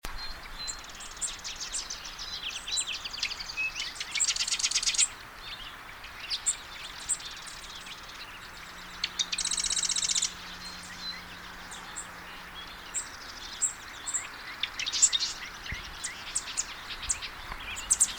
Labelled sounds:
American Yellow Warbler (Setophaga aestiva)
- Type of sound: call, flight call
- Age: adult, nestling
- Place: Swan Lake, Victoria, Vancouver Island, BC, Canada
- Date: 2012-07-11 06:23
- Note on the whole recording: adults giving flight calls and contact calls while feeding family of fledged young. Recorded on a Marantz PMD661 recorder using a Sennheiser ME66 microphone